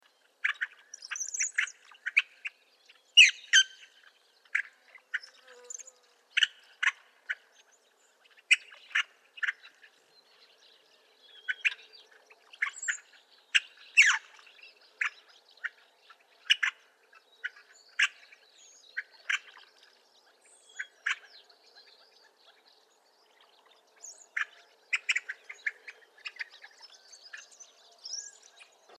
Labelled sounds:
Yellow-headed Blackbird (Xanthocephalus xanthocephalus)
- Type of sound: call
- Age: adult
- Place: Rodeo, Hidalgo County, New Mexico, United States
- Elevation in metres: 1200
- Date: 2019-09-27 07:01
- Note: flock perched high in a dead tree with other icterids